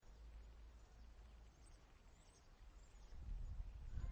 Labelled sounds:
Common Starling (Sturnus vulgaris)
- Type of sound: song
- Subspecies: vulgaris
- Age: adult
- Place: Gmina Kęty (near Kęty), Powiat oświęcimski, Małopolskie, Poland
- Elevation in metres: 280
- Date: 2021-04-28 13:40